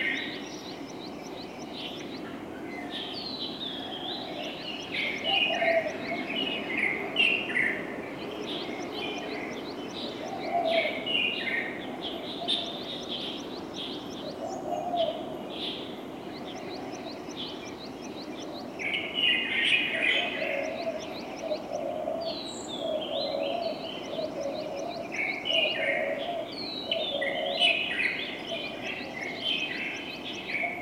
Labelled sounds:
Pale Thrush (Turdus pallidus)
- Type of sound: call